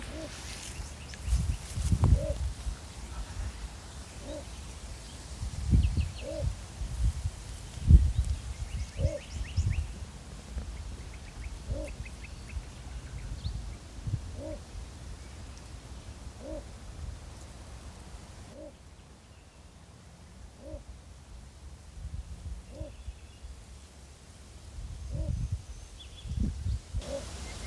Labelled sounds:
Little Bittern (Ixobrychus minutus)
- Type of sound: call
- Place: Leuk, Leuk, Wallis, Switzerland
- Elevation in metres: 600
- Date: 2016-06-26 14:00